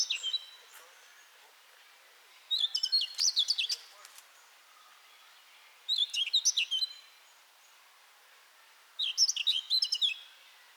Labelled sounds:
Common Whitethroat (Curruca communis)
- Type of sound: song
- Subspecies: communis
- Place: Jardin alpin, Paris, Paris, Île-de-France, France
- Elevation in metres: 30
- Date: 2019-05-18 11:30
- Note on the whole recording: Bird singing from the top of a tree in a public park. Background noises: children playing, wing flaps and pitter-patter of friendly crows come to say hi Distance: <10m Equipment: Tascam DR-100MKIII + Sennheiser ME66/K6 + Rycote Super Softie Edits: -12dB high-pass filter at 2000Hz